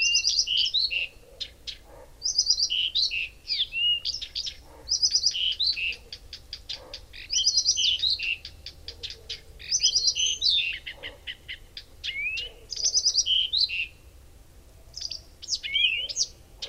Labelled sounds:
Blyth's Reed Warbler (Acrocephalus dumetorum)